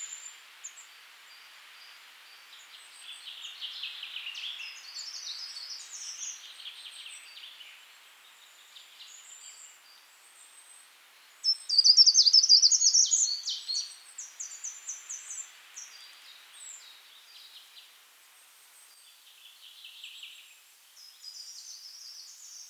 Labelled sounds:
Short-toed Treecreeper (Certhia brachydactyla)
- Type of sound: song